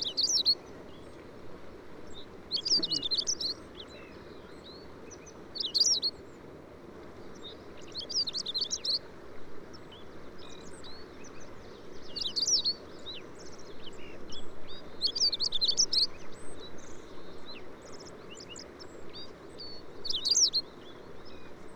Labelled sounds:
Long-tailed Rosefinch (Carpodacus sibiricus)
- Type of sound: song